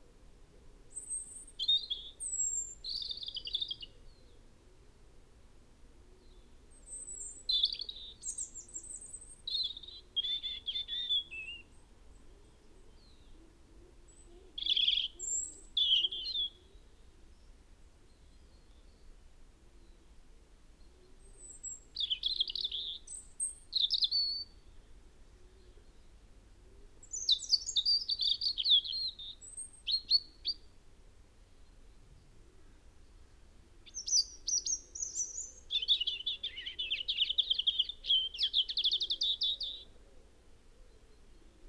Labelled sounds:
European Robin (Erithacus rubecula)
- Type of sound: song